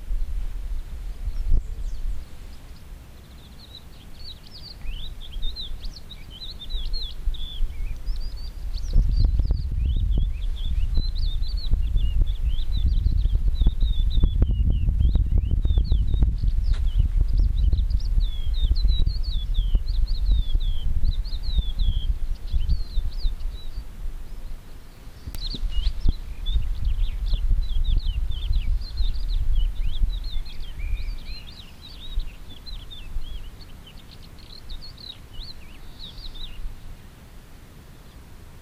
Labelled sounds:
Crested Lark (Galerida cristata)
- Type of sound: song